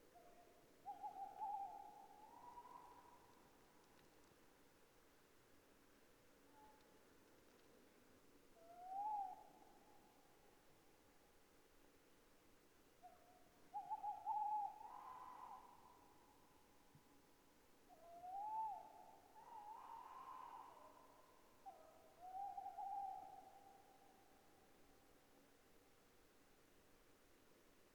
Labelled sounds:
Tawny Owl (Strix aluco)